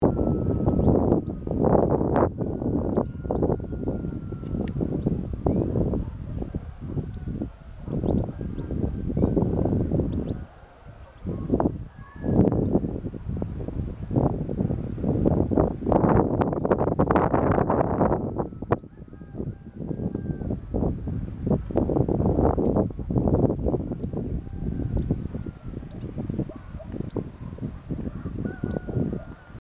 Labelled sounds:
European Goldfinch (Carduelis carduelis)
- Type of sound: song
- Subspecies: carduelis
- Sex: male
- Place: Toky, Pidvolochys'kyi district, Ternopil's'ka oblast, Ukraine
- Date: 2017-03-14 12:47